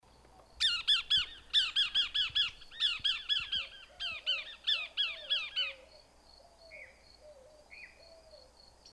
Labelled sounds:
Cassin's Kingbird (Tyrannus vociferans)
- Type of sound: call
- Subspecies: vociferans
- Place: Portal, Arizona, United States
- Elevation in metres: 1400
- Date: 2012-06-15 19:16
- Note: one excited call series, apparently in interaction